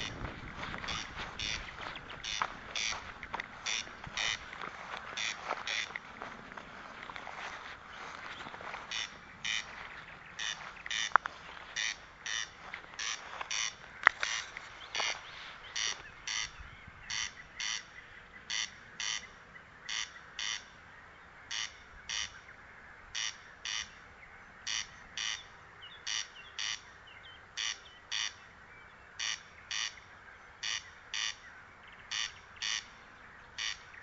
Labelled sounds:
Corn Crake (Crex crex)
- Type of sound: song